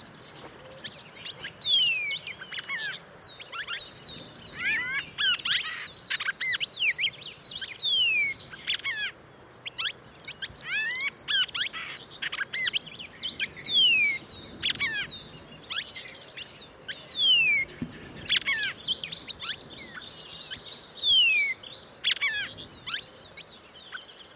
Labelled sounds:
Red-crested Cardinal (Paroaria coronata)
- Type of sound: begging call, duet, song
- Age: adult
- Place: Barra do Quaraí, Rio Grande do Sul, Brazil
- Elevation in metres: 50
- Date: 2022-12-12 09:00
- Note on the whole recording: Três indivíduos interagindo